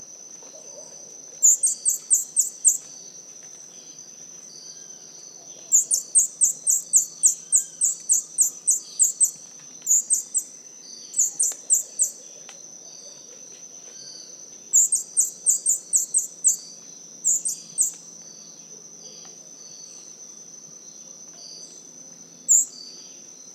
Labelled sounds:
White-chinned Sapphire (Chlorestes cyanus)
- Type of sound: song
- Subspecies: cyanus
- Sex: male
- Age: adult
- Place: RPPN Estação Veracel, Santa Cruz Cabrália, State of Bahia, Brazil
- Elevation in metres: 90
- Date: 2023-09-19 05:48